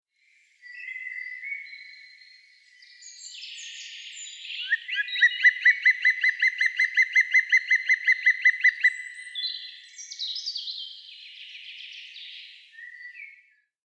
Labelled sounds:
Black Woodpecker (Dryocopus martius)